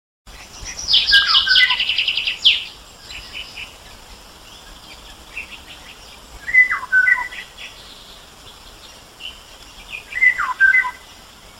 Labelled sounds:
Eurasian Golden Oriole (Oriolus oriolus)
- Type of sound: song
- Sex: male
- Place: Kozi moghili, Strelcha, Pazardzhik Province, Bulgaria
- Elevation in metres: 480
- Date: 2015-06-02 12:50